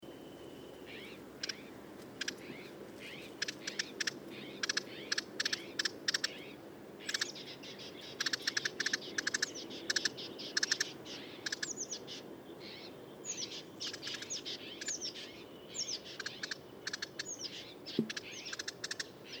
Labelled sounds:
Wrentit (Chamaea fasciata)
- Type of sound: call, song
- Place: Rattlesnake Rd, El Dorado County, California, United States
- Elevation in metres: 340
- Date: 2015-09-23 09:06